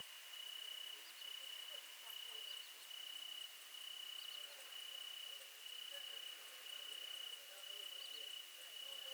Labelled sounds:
Wood Sandpiper (Tringa glareola)
- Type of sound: nocturnal flight call
- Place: Solsonès (near Solsona), Lleida, Catalunya, Spain
- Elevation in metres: 700
- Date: 2020-08-22 01:00